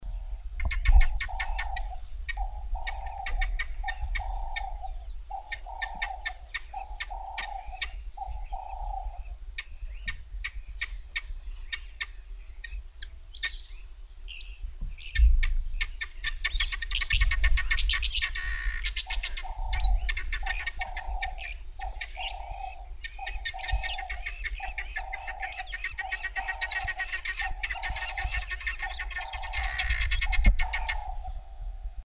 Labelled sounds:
Helmeted Guineafowl (Numida meleagris)
- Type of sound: Call and alarm call
- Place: Ruaha National Park, Tanzania
- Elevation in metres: 850
- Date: 2011-11-01 08:13
- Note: One adult more relaxed in the first part, then uttering alarm calls (joined in by another individual) which end abruptly